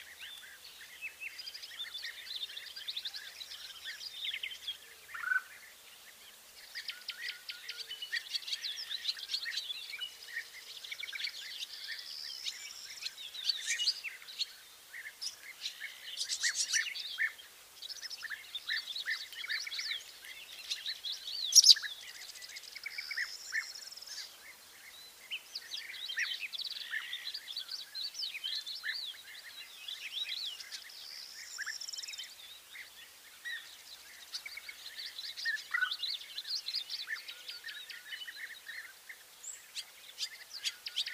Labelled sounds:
European Bee-eater (Merops apiaster)